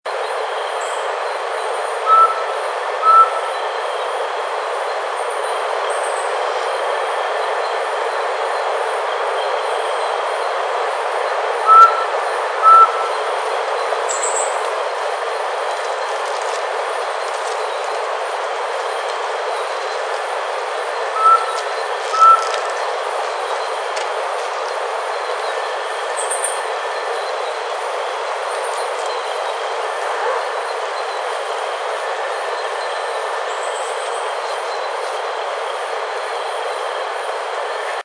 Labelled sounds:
Mountain Scops Owl (Otus spilocephalus)
- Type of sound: song
- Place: Mount Kinabalu power station, Sabah, Borneo, Malaysia
- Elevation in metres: 1900
- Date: 2015-07-03 20:30